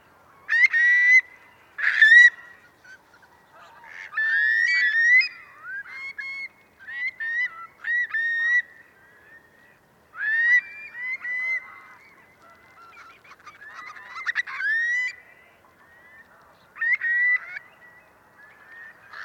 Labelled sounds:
Eurasian Curlew (Numenius arquata)
- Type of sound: call